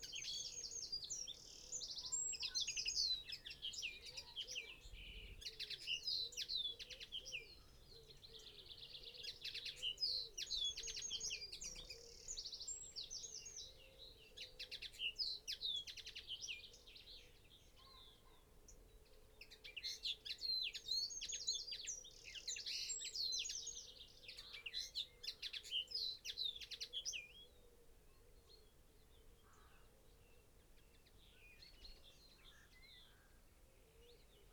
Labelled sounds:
Common Linnet (Linaria cannabina)
- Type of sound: song
- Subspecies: cannabina
- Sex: male
- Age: adult
- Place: Ryedale District (near West Lutton), North Yorkshire, England, United Kingdom
- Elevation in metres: 100
- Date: 2020-05-12 05:16
- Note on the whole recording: Linnet song ... dpa 4060s in a bag to Zoom H5 ... not filtered ... background noise ... taken from extended recording